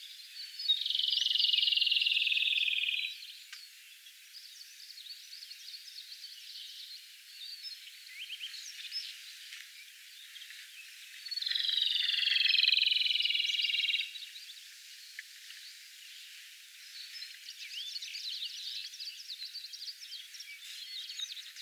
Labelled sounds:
Rufous-tailed Robin (Larvivora sibilans)
- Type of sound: song